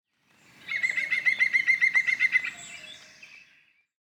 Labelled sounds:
European Green Woodpecker (Picus viridis)
- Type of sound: song
- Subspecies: karelini
- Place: Chammaz Kola, Nur, Mazandaran Province, Iran
- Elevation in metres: 0
- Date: 2022-04-22 09:00